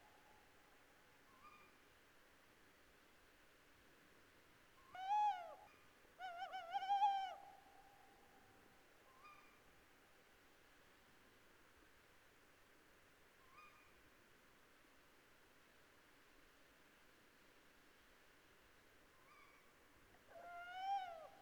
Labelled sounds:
Tawny Owl (Strix aluco)